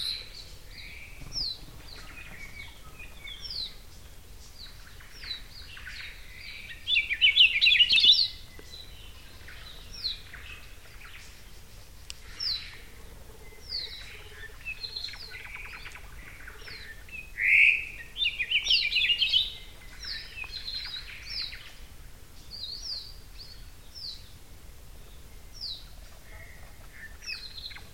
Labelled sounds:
Hawaii Akepa (Loxops coccineus)